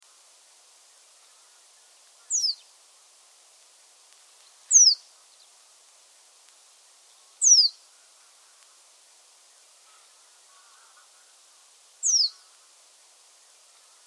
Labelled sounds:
Common Reed Bunting (Emberiza schoeniclus)
- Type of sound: call
- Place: Kobbeduinen, Schiermonnikoog, Netherlands
- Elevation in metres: 0
- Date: 2012-10-27 09:30